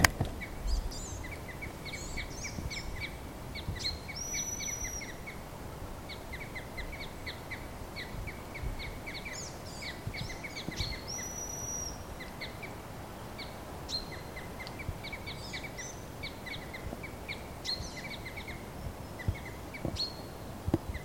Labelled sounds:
Eurasian Pygmy Owl (Glaucidium passerinum)
- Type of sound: call, song
- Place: SOURBRODT, Liège, Wallonie, Belgium
- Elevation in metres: 600
- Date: 2015-03-15 08:00